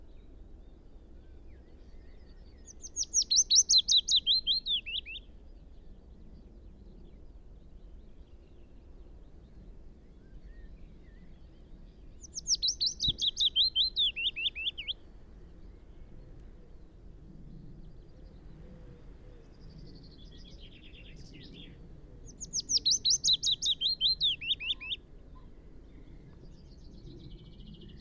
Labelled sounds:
Willow Warbler (Phylloscopus trochilus)
- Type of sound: song
- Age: juvenile
- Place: Ryedale District (near Helperthorpe), North Yorkshire, England, United Kingdom
- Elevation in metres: 90
- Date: 2016-05-11 08:42